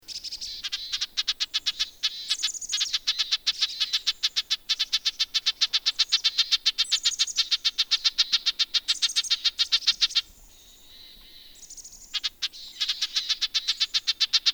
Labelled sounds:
Red-breasted Nuthatch (Sitta canadensis)
- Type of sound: call
- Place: Highland Snow Park, Okanogan National Forest, Okanogan Co., Washington, United States
- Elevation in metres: 700
- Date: 2011-12-22 12:30